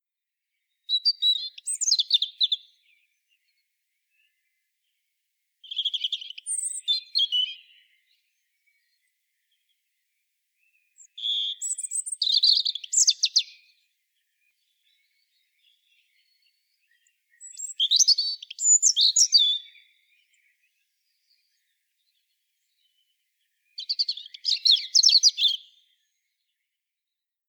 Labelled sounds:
European Robin (Erithacus rubecula)
- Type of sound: song
- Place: Lintorf, Ratingen, Nordrhein-Westfalen, Germany
- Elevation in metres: 40
- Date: 2017-04-14 05:09